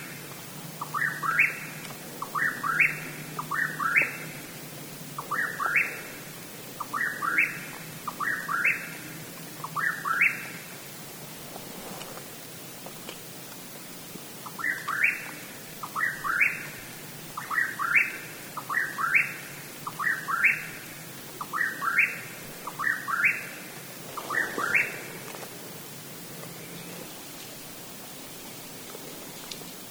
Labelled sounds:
Mexican Whip-poor-will (Antrostomus arizonae)
- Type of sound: song